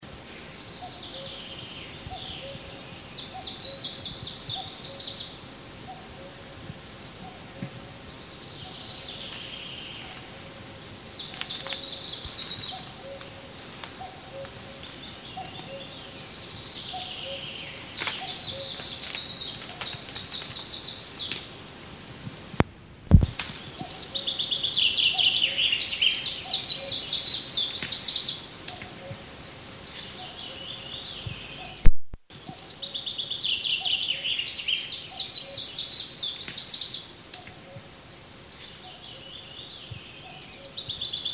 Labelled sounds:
Greenish Warbler (Phylloscopus trochiloides)
- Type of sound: song
- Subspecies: viridanus
- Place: Hailuoto, Finland
- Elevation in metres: 2
- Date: 1982-07-02
- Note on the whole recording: Tape B 495-503,510,-517